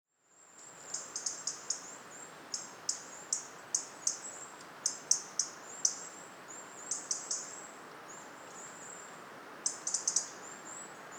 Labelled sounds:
European Robin (Erithacus rubecula)
- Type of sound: call
- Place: Sainte-Colombe-sur-Guette, Aude, Occitanie, France
- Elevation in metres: 1300
- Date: 2022-10-31 06:50